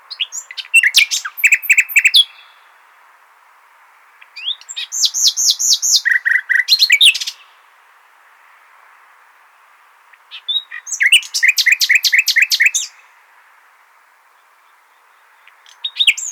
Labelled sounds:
Common Nightingale (Luscinia megarhynchos)
- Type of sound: song